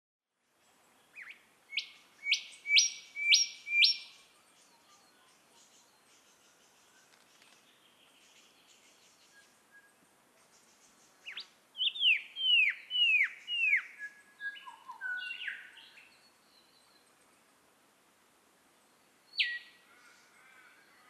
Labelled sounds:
Rufous Whistler (Pachycephala rufiventris)
- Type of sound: song
- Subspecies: rufiventris
- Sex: male
- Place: Goldie, Macedon Ranges Shire, Victoria, Australia
- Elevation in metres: 550
- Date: 2020-10-12 08:00